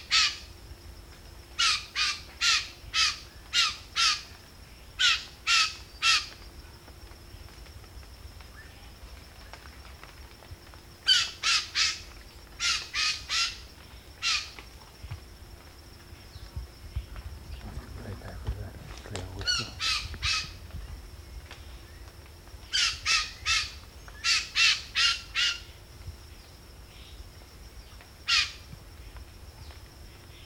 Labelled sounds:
Makira Honeyeater (Meliarchus sclateri)
- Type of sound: call